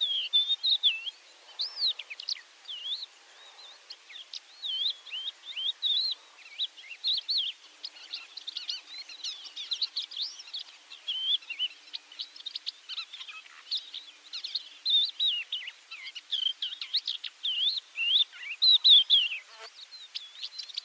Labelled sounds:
Crested Lark (Galerida cristata)